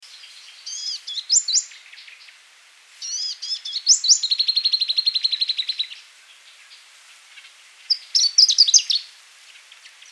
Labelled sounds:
Souimanga Sunbird (Cinnyris sovimanga)
- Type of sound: song
- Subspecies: sovimanga
- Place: Ankarafantsika Nature Reserve, Madagascar
- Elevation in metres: 110
- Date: 2012-10-19